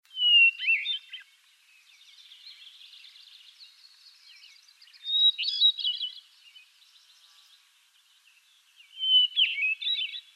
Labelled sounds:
Hermit Thrush (Catharus guttatus)
- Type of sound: song
- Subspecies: auduboni
- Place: Lower Penstemon CG, South Hills, Idaho, United States
- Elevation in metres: 2000
- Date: 2018-06-13 07:31